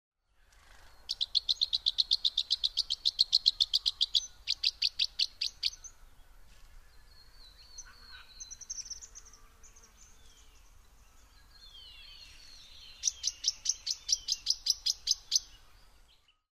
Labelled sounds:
Brown-headed Honeyeater (Melithreptus brevirostris)
- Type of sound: song
- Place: Dunach Nature Conservation Reserve, Victoria, Australia
- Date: 2023-10-14 07:00